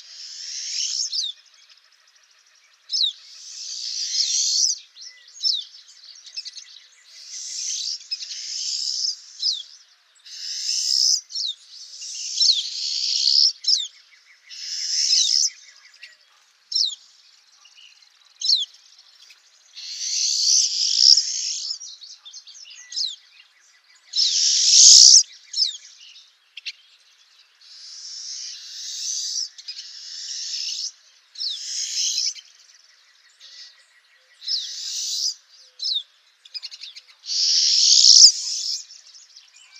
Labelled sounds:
Pine Siskin (Spinus pinus)